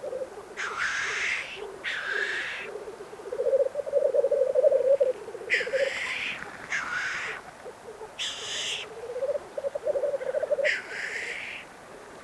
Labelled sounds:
Black Grouse (Lyrurus tetrix)